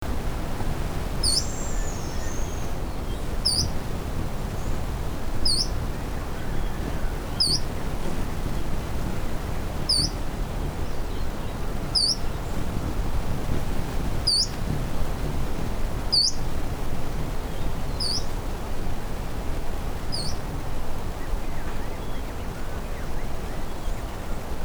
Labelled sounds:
Whiskered Wren (Pheugopedius mystacalis)
- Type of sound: subsong
- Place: Distrito Metropolitano de Quito, Pichincha, Parroquia Nanegalito, Nueva Granada, Hacienda Los Yumbos, Ecuador
- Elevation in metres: 1600
- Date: 2020-08-30 06:11